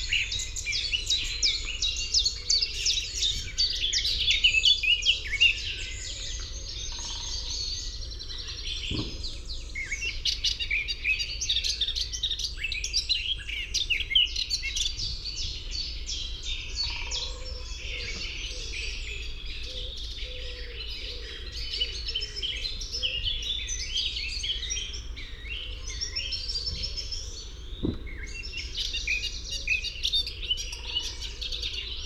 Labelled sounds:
Eurasian Blackcap (Sylvia atricapilla)
- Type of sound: song